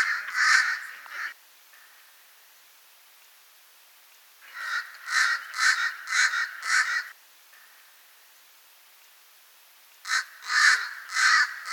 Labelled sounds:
Hispaniolan Palm Crow (Corvus palmarum)
- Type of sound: call